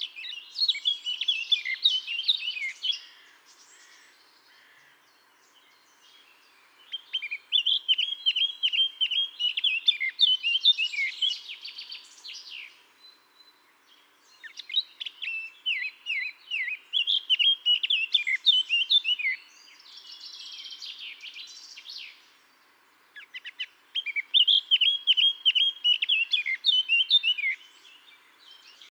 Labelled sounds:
Eurasian Blackcap (Sylvia atricapilla)